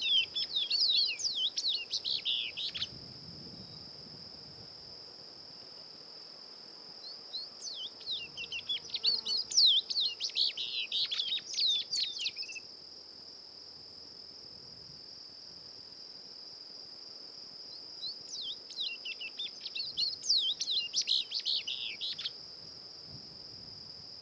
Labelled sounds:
Tropeiro Seedeater (Sporophila beltoni)